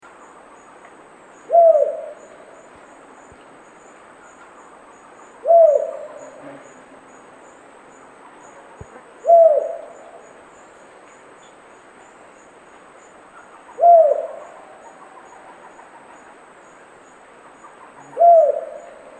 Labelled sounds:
Rufous-winged Ground Cuckoo (Neomorphus rufipennis)
- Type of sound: song
- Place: Rio Grande, Sierra de Imataca, Bolívar, Venezuela
- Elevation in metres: 300
- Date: 2009-03-28